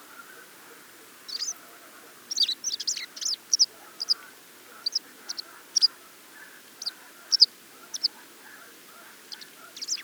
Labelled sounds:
White Wagtail (Motacilla alba)